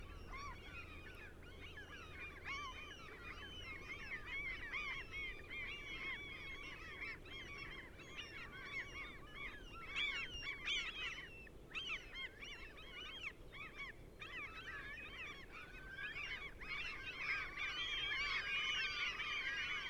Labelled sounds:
Common Gull (Larus canus)
- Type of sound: flight call
- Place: Dervaig, Argyll and Bute, Scotland, United Kingdom
- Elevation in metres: 0
- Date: 2015-04-16 06:21
- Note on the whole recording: Mew gull flight calls ... not filtered ... parabolic